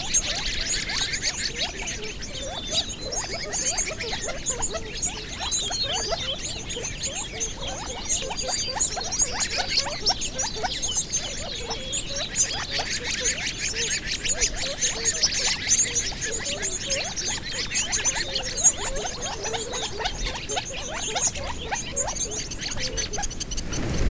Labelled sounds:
Gambel's Quail (Callipepla gambelii)
- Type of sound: call